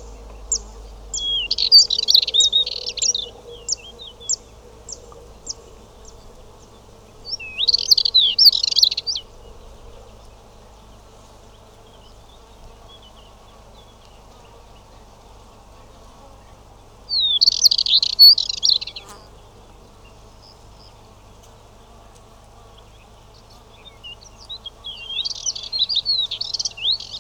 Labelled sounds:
Spectacled Warbler (Curruca conspicillata)
- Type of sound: song